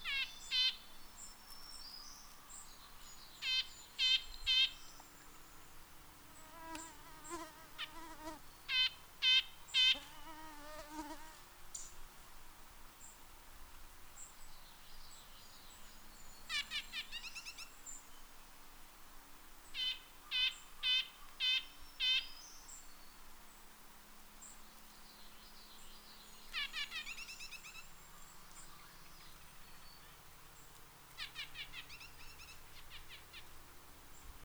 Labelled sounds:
Red-breasted Nuthatch (Sitta canadensis)
- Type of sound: call